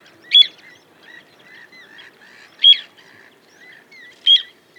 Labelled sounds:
Little Ringed Plover (Charadrius dubius)
- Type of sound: call
- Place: Hauxley NR, Northumberland, England, United Kingdom
- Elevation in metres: 0
- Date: 1996-07-07 07:00